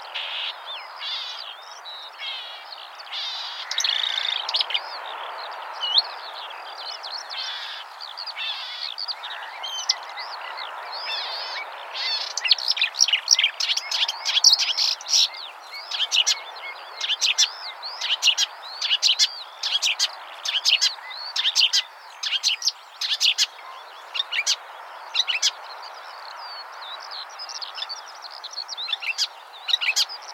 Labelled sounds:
Marsh Warbler (Acrocephalus palustris)
- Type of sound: song